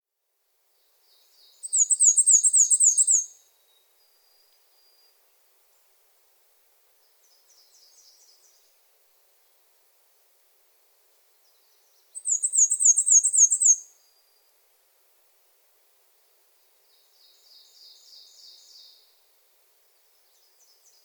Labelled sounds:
Black-and-white Warbler (Mniotilta varia)
- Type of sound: song
- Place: Baie Sainte Marguerite, Saguenay, Quebec, Canada
- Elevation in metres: 30
- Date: 2007-05-24 07:23